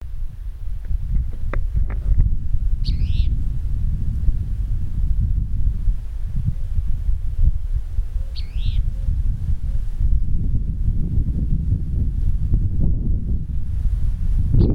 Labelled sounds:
Lesser Elaenia (Elaenia chiriquensis)
- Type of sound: song
- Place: Finca Bayano (La Jagua Marsh), Panama
- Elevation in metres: 100
- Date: 2017-02-20 10:45
- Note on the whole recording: Bird was perched near the top of a scrubby tree, about 5 m tall, between a dirt road and a pasture. Wind noise and some blowing of leaves are evident throughout the recording. My apologies for the wind; in retrospect, I shouldn't have uploaded this one